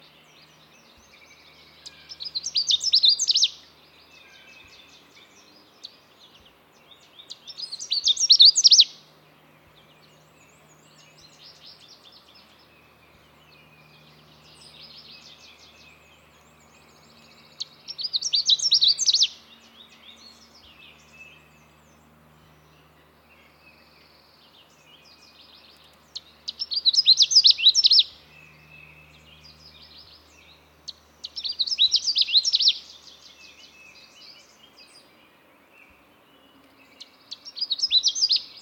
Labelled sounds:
Canada Warbler (Cardellina canadensis)
- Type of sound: song
- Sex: male
- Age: adult
- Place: Brookline, Hillsborough County, New Hampshire, United States
- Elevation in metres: 70
- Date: 2021-05-14 15:00